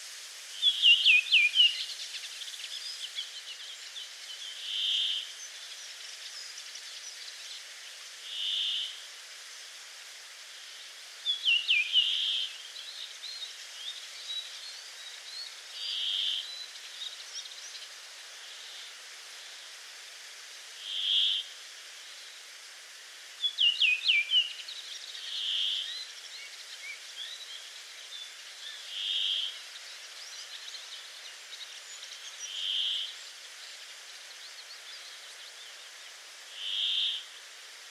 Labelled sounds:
Redwing (Turdus iliacus)
- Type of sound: song